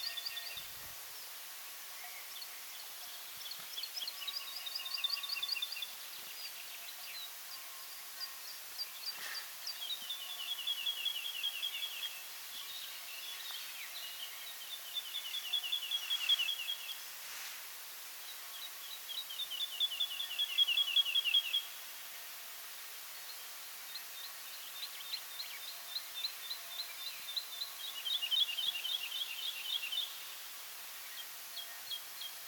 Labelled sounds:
Woodlark (Lullula arborea)
- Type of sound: song